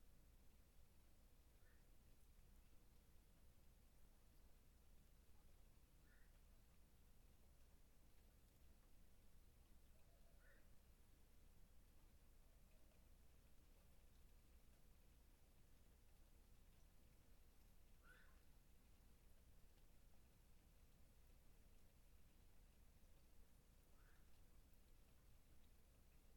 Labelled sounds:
Black-crowned Night Heron (Nycticorax nycticorax)
- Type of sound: flight call, nocturnal flight call
- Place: Coudray, Mayenne, Pays de la Loire, France
- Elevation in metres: 70
- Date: 2000-05-02 23:00